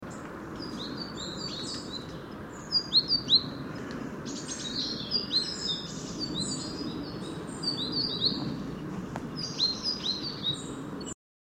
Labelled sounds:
Great Tit (Parus major)
- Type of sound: flight call, song
- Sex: female
- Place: Creys-Mépieu, Isère, Auvergne-Rhône-Alpes, France
- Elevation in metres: 240
- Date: 2018-10-06 09:00